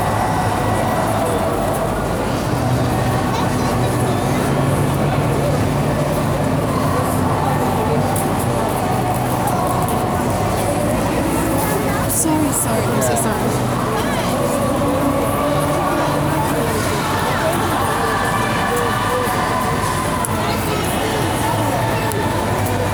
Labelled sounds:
Silver Gull (Chroicocephalus novaehollandiae)
- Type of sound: call